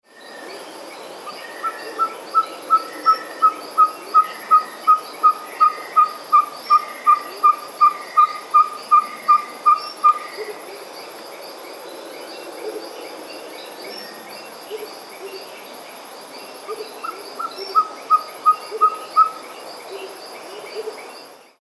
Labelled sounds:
Ferruginous Pygmy Owl (Glaucidium brasilianum)
- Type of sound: song
- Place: Pantiacolla Lodge, Madre de Dios, Peru
- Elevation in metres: 420
- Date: 2019-09-28 05:12